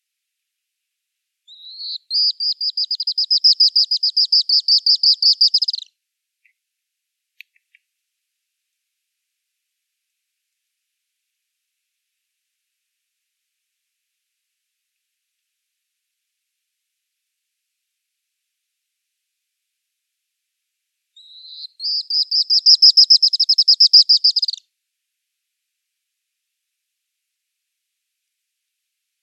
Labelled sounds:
Scribble-tailed Canastero (Asthenes maculicauda)
- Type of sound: song
- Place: Pongo, La Paz Department, Bolivia
- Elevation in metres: 3700
- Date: 2015-05-12 10:30